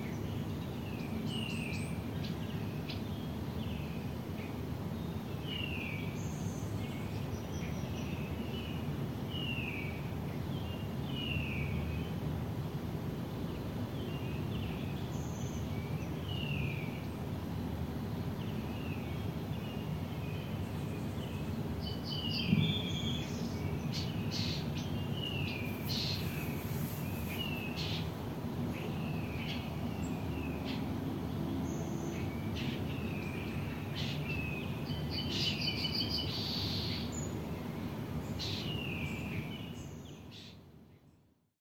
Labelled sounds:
Song Sparrow (Melospiza melodia)
- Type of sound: song